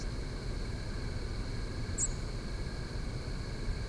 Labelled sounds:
Black-and-white Warbler (Mniotilta varia)
- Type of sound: nocturnal flight call
- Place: Township Of Cavan Monaghan (near Millbrook), Peterborough County, Ontario, Canada
- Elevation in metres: 260
- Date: 2022-09-01 22:30